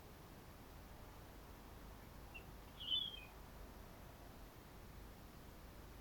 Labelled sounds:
Water Rail (Rallus aquaticus)
- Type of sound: nocturnal flight call
- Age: adult
- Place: Jarrow, County Durham, Great Britain, United Kingdom
- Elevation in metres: 30
- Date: 2020-05-27 01:04